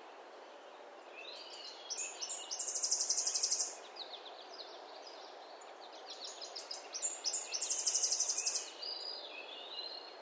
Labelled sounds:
Tennessee Warbler (Leiothlypis peregrina)
- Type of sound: song